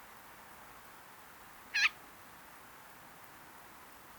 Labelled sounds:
Common Snipe (Gallinago gallinago)
- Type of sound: aberrant, alarm call, flight call, nasal call, nocturnal flight call, pure call
- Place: Gif-sur-Yvette, Essonne, Île-de-France, France
- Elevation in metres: 60
- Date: 2020-12-08 17:30